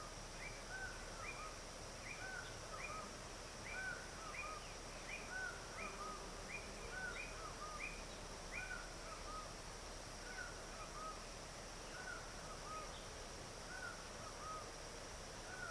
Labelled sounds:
Laughing Falcon (Herpetotheres cachinnans)